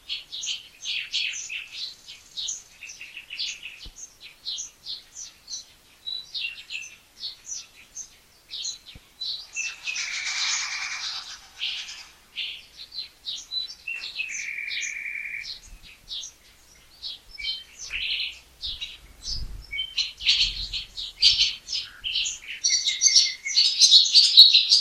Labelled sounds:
Barn Swallow (Hirundo rustica)